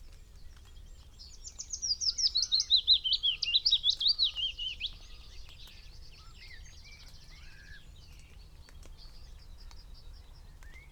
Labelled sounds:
Willow Warbler (Phylloscopus trochilus)
- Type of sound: song